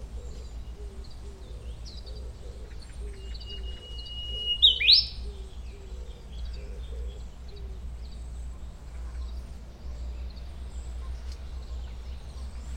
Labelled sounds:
Brown-flanked Bush Warbler (Horornis fortipes)
- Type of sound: song